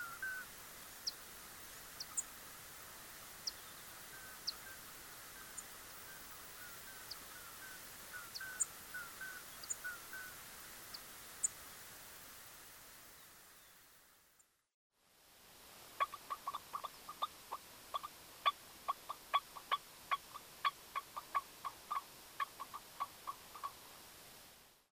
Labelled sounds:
Patagonian Tinamou (Tinamotis ingoufi)